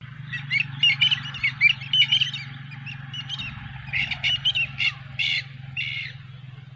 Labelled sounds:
Shelley's Francolin (Scleroptila shelleyi)
- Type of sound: flight call, song
- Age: adult
- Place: Mandegee farm, oloitoktok, Kenya
- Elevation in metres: 1500
- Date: 2021-01-27 19:02
- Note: bird seen in open fields with short grassland